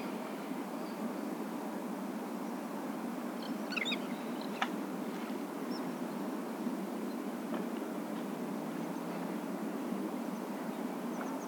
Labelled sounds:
Elegant Tern (Thalasseus elegans)
- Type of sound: call